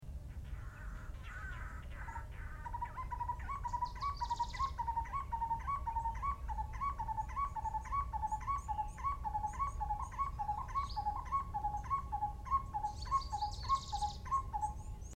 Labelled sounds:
Black-collared Barbet (Lybius torquatus)
- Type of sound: song
- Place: Hoedspruit, South Africa
- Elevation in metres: 550
- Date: 2019-10-07 06:00
- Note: Duet by pair starting with "skizz" then both sexes duetting